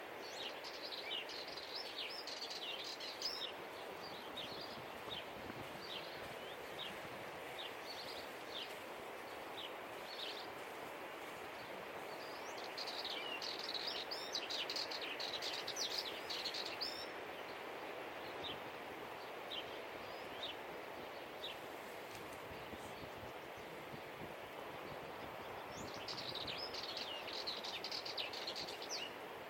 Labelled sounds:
Sardinian Warbler (Curruca melanocephala)
- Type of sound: song
- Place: Saintes-Maries-de-la-Mer, Bouches-du-Rhône, Provence-Alpes-Côte d'Azur, France
- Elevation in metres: 0
- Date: 2019-04-06 12:30